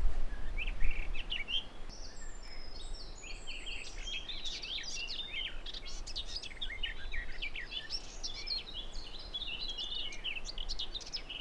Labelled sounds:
Garden Warbler (Sylvia borin)
- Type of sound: song